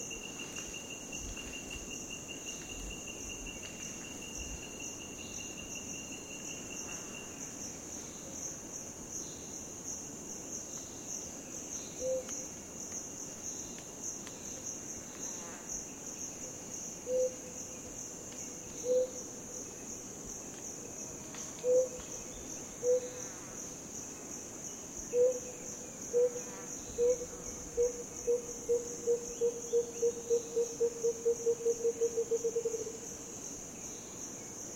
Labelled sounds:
Blue-headed Wood Dove (Turtur brehmeri)
- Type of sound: song